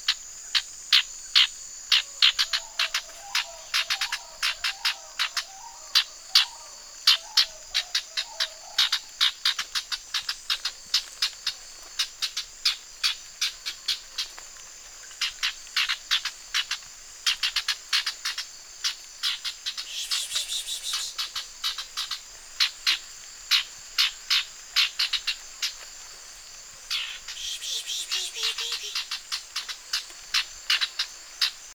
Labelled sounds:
Coraya Wren (Pheugopedius coraya)
- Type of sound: call